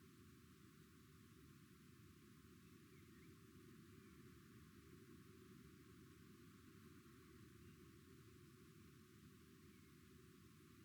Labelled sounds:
Common Blackbird (Turdus merula)
- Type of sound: dawn song